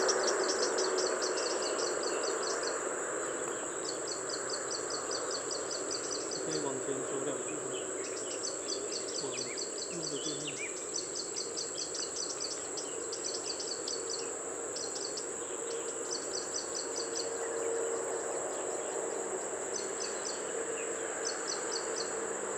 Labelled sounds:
Plain Prinia (Prinia inornata)
- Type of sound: call
- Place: Fenglin Township, Taiwan
- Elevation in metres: 80
- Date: 2021-03-30 09:30